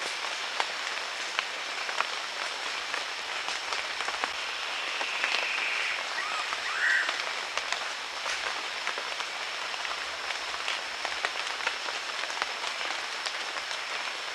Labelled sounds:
Cryptic Treehunter (Cichlocolaptes mazarbarnetti)